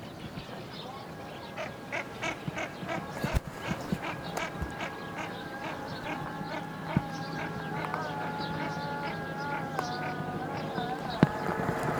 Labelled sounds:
Red-crested Pochard (Netta rufina)
- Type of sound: flight call
- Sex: female, male
- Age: adult
- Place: Nizip, Gaziantep, Turkey
- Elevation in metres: 340
- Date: 2023-05-10 10:30